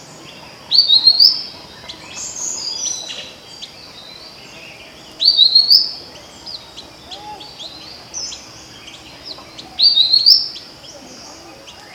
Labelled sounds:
Grey-headed Canary-flycatcher (Culicicapa ceylonensis)
- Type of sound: full song